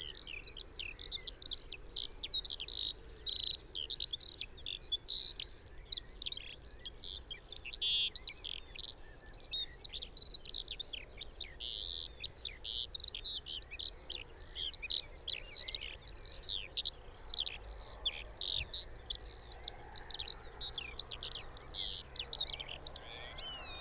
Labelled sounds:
Eurasian Skylark (Alauda arvensis)
- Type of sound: song